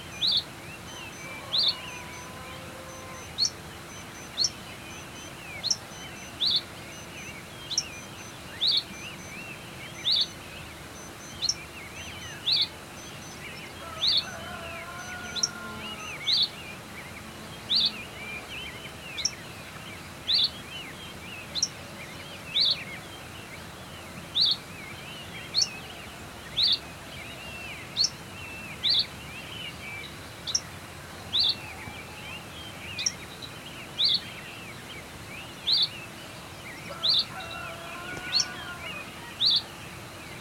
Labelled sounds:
Bran-colored Flycatcher (Myiophobus fasciatus)
- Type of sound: dawn song